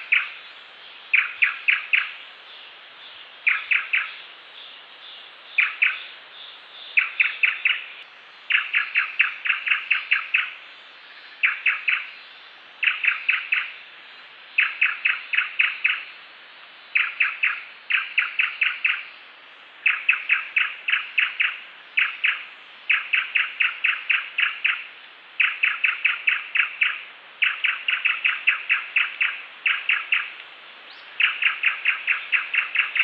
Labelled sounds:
Blue-backed Manakin (Chiroxiphia pareola)
- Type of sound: call